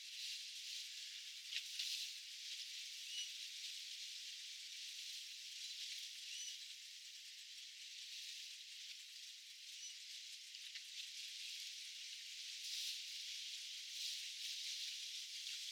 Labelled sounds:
Blackish Oystercatcher (Haematopus ater)
- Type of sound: call
- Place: Pucusana, Lima Region, Peru
- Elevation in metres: 0
- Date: 2017-01-21 08:30
- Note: Recording amplified and filtered